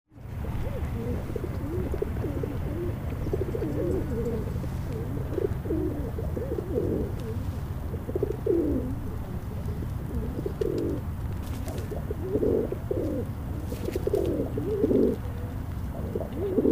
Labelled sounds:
Rock Dove (Columba livia)
- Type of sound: song
- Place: J Street Marina, Chula Vista, San Diego Co, California, United States
- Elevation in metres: 0
- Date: 2018-10-29 07:54